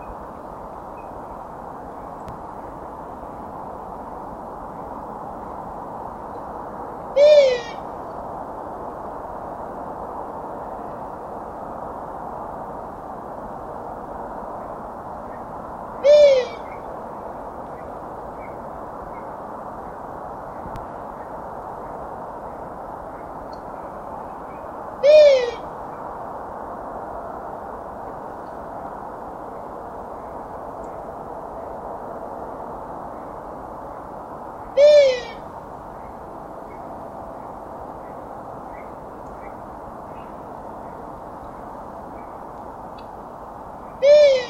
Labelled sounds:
Long-eared Owl (Asio otus)
- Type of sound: song